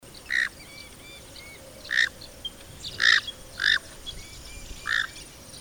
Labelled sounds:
Knob-billed Duck (Sarkidiornis melanotos)
- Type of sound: call
- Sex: female
- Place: saldi pond amreli, India
- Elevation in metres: 110
- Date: 2013-10-05 12:00